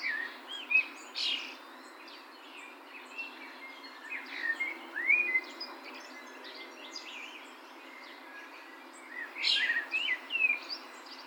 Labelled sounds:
Common Blackbird (Turdus merula)